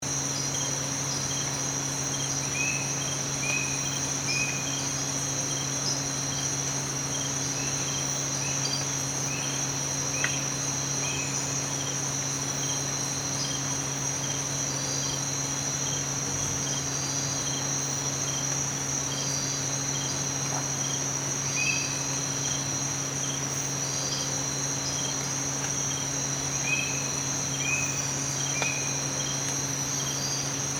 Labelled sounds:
Brigida's Woodcreeper (Hylexetastes brigidai)
- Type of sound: song
- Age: adult
- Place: Parauapebas, Para, Brazil
- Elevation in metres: 440
- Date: 2020-02-19 06:30